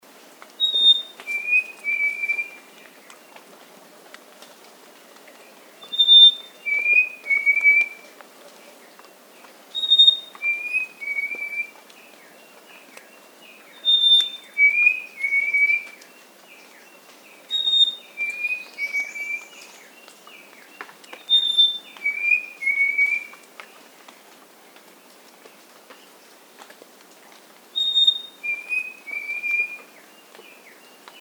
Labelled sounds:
Papuan Logrunner (Orthonyx novaeguineae)
- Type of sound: song
- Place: Tari Valley, Southern Highlands Province, Papua New Guinea
- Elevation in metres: 2660
- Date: 2007-06-28 07:54